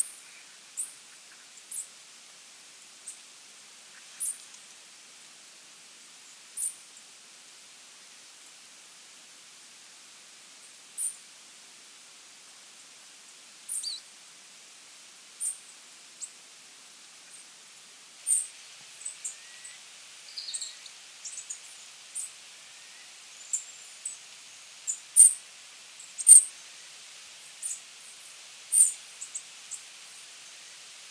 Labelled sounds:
Scarlet-bellied Mountain Tanager (Anisognathus igniventris)